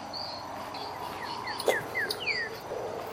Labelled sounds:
Green-winged Saltator (Saltator similis)
- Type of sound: song
- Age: adult
- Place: Pasque aquático Enkantto, Porto Franco, Maranhão, Brazil
- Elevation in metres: 160
- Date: 2022-12-07 17:07
- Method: in the hand